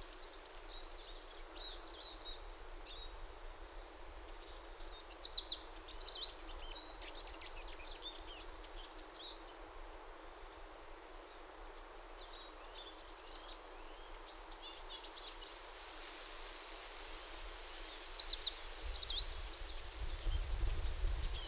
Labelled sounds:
Eurasian Treecreeper (Certhia familiaris)
- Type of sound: song